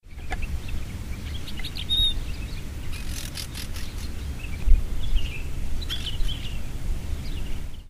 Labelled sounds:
Hume's Wheatear (Oenanthe albonigra)
- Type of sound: call, song
- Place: Al Ain, Eastern Region, Abu Dhabi, United Arab Emirates
- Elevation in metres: 340
- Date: 2014-09-19 08:30
- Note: Two birds feeding close by on ground and under shady Acacia , sometimes briefly chasing eash other - giving snatches of song as well as scolding call (but mostly silent!)